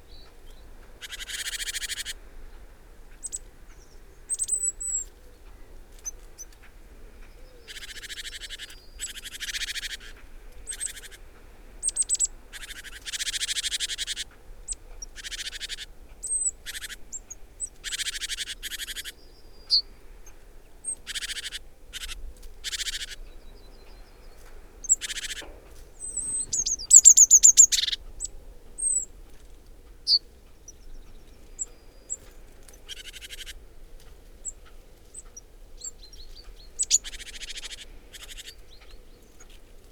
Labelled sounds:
Great Tit (Parus major)
- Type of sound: call